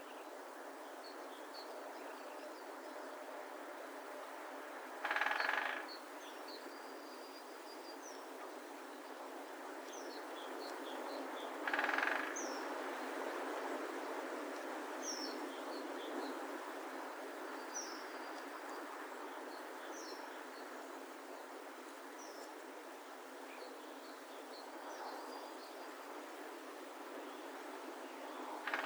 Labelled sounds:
Lesser Spotted Woodpecker (Dryobates minor)
- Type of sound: drumming